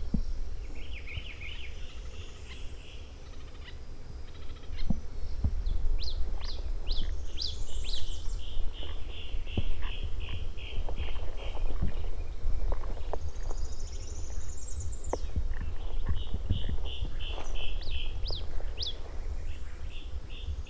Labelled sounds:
Black-billed Scythebill (Campylorhamphus falcularius)
- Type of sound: song